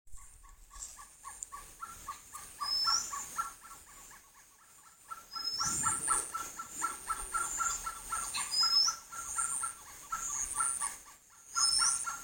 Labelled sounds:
Malabar Pied Hornbill (Anthracoceros coronatus)
- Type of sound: song
- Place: Lore No 2, Sindhudurg, Maharashtra, India
- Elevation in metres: 120
- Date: 2016-01-13 04:30
- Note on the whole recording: This song recorded early evening, it's may be considered as courtship song as both male female Malabar Pied Hornbill singing